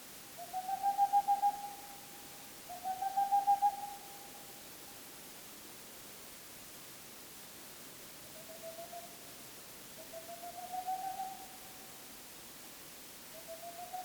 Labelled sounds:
Boreal Owl (Aegolius funereus)
- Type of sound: song